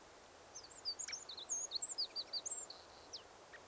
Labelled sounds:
Eurasian Wren (Troglodytes troglodytes)
- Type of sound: song
- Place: Armorique Natural Regional Park (near Ouessant), Finistère, Bretagne, France
- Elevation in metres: 30
- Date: 2018-10-30 09:00